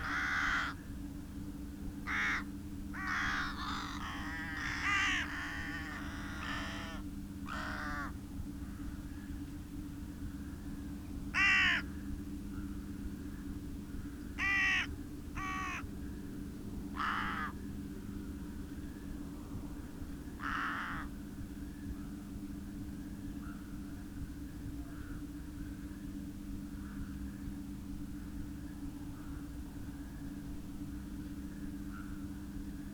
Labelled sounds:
Rook (Corvus frugilegus)